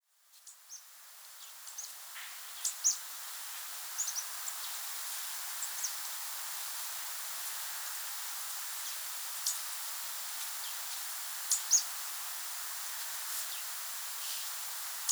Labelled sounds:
Grassland Yellow Finch (Sicalis luteola)
- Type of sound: call
- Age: adult
- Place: Tranque La Cadellada, Batuco, Región Metropolitana, Chile
- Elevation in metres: 480
- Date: 2023-06-12 08:00
- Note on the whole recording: ZO050001 - Chirihue Calls 2.wav